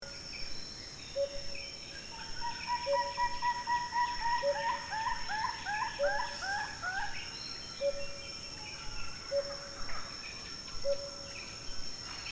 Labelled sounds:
Yellow-billed Barbet (Trachyphonus purpuratus)
- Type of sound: song
- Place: Mbam et Djerem National Park, WCS research station for Chimpanzee studies, main camp, Cameroon
- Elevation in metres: 750
- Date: 2019-03-04 10:00
- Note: Second cut of the same male as XC498553, just two minutes later